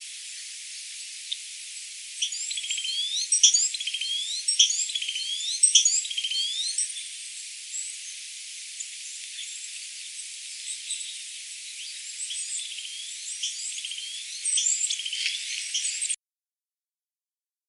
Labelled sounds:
Great Tit (Parus major)
- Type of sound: aberrant, song
- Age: adult, uncertain
- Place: Augsburg, Siebentischwald, (EHW), Germany
- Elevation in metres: 500
- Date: 2014-01-22
- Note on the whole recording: twirttering phrases .. displaying song? -- in mixed forest -- I saw this bird only for very short moment: bird was perched on ground -- this is perhaps no copulation song..couse this time is no copulation!??...(yet we must not lose sight of the fact that the weather this day of my recording was too warm for normal january). - and the bird spending energy on displaying in January - definitely a proof of its fitness. -- . -- a good id of "ultra cristalized song in presence of female" of Great Tit seen is here: XC354486 ....and a short disscussion "displaying song" (of Coal Tit)is here: XC353851 a nearly identic sound recorded also in winterend (in february) is by beatrix saadi-varchmin recorded: XC623703 ....here it was also No!! display song.. :: the Great Tit "made sweet twirttering phrases -- this abarant sound while pecking sunflower seeds" ..weather there was also not too cold... dicribed beatrix. the my id sound was discussed also in topic 8318 for XC165243 this else ID now was made only for better filtering